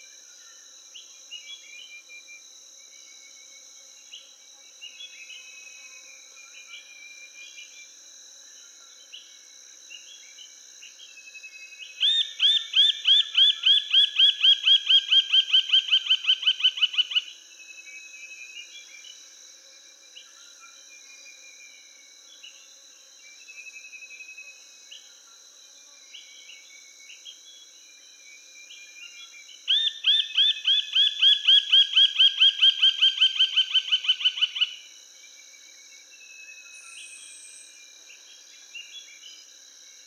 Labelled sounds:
Bay Woodpecker (Blythipicus pyrrhotis)
- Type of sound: song